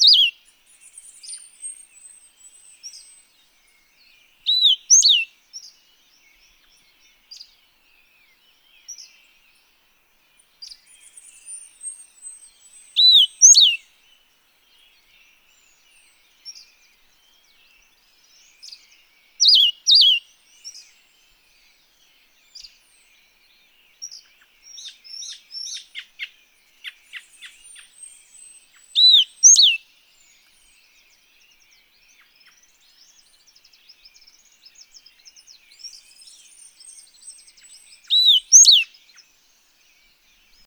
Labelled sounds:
Slaty Brushfinch (Atlapetes schistaceus)
- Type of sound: song